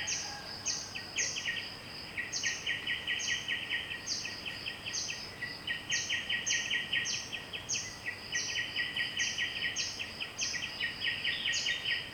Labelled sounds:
Pin-striped Tit-Babbler (Mixornis gularis)
- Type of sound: song